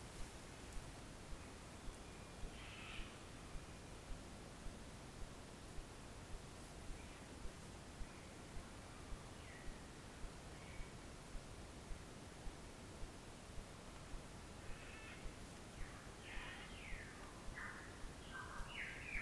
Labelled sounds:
Superb Lyrebird (Menura novaehollandiae)